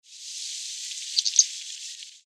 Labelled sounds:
Spectacled Tyrant (Hymenops perspicillatus)
- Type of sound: song
- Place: Ceibas, Entre Rios, Argentina